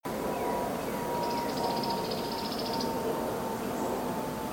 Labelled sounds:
Brown-headed Cowbird (Molothrus ater)
- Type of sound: call
- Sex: female
- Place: Relative's yard, Briarcliff Manor, New York, United States
- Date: 2016-05-07 17:17